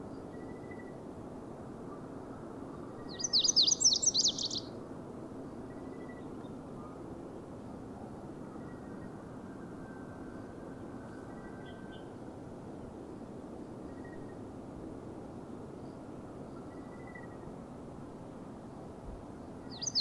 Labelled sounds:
Lazuli Bunting (Passerina amoena)
- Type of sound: song